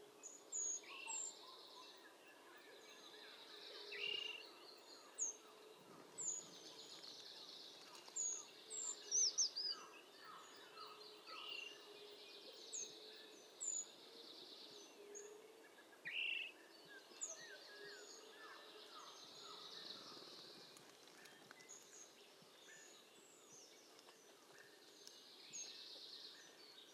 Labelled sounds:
Mountain Trogon (Trogon mexicanus)
- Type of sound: song